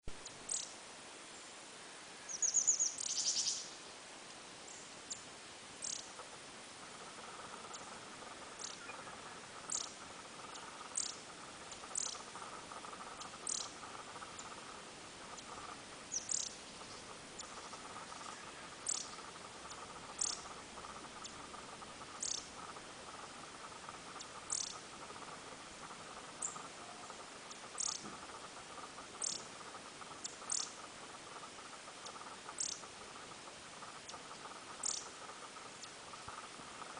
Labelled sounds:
Black-throated Bushtit (Aegithalos concinnus)
- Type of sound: call
- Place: Yaan Shi, Sichuan Sheng, China
- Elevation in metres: 1300
- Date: 2015-06-22 16:30
- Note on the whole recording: recorded near their nest